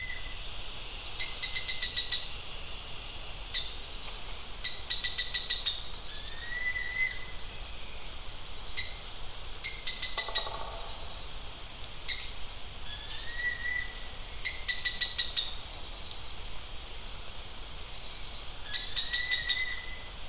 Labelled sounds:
White-eyed Tody-Tyrant (Hemitriccus zosterops)
- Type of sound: song
- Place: Tabajos tracks, Sao Gabriel da Cachoeira, Amazonas, Brazil
- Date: 2006-07-24 08:00
- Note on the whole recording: ID certainty 90%. (Archiv. tape 394 side A track 3 seq. A)